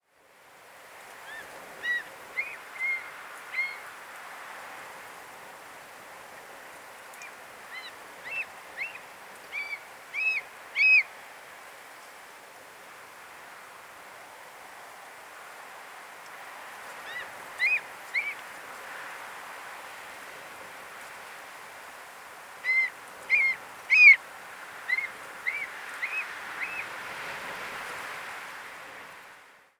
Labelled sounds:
Long-legged Buzzard (Buteo rufinus)
- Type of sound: alarm call, flight call
- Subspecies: rufinus
- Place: Kochi, Larnaca, Cyprus
- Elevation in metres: 260
- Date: 2013-06-05 18:45
- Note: calls of a pair in flight; recorded in windy conditions